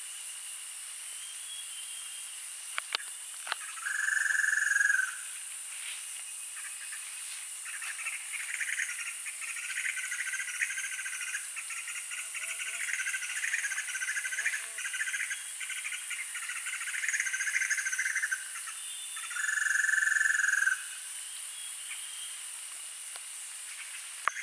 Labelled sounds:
White-headed Wood Hoopoe (Phoeniculus bollei)
- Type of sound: call
- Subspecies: bollei
- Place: Bobiri Butterfly Reserve, Ghana
- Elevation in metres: 220
- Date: 2018-04-07 09:00
- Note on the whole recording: Calls and chatters from single individual about 10 meters above ground, foraging in large tree